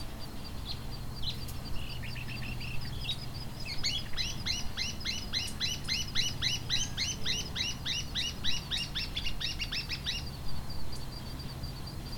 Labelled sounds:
Sooty-fronted Spinetail (Synallaxis frontalis)
- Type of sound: song, other song
- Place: Victoria, Entre Ríos, Argentina
- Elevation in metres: 10
- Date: 2022-08-02 18:00